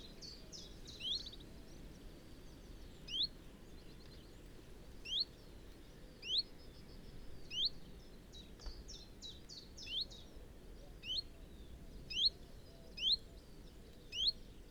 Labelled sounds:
Common Chiffchaff (Phylloscopus collybita)